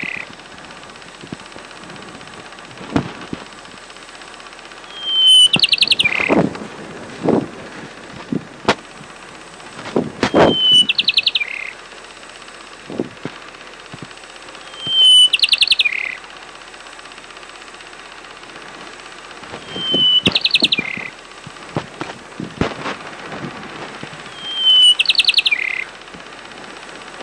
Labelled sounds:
African Rock Pipit (Anthus crenatus)
- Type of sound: song